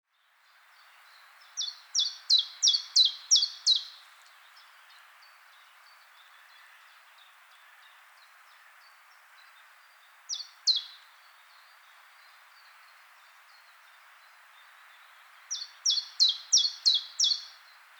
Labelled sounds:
Common Chiffchaff (Phylloscopus collybita)
- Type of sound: song
- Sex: male
- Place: Gmina Siemiątkowo (near Nowa Wieś), Żuromin County, Masovian Voivodeship, Poland
- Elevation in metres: 110
- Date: 2014-04-14 11:00
- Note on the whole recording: Habitat: wet deciduous forest - alder, birch and willow